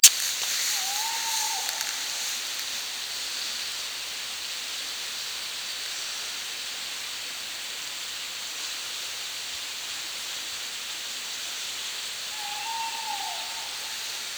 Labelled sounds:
Tawny Owl (Strix aluco)
- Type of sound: song
- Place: Bratislava, Bratislava III, Bratislava Region, Slovakia
- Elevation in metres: 280
- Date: 2020-02-22 18:00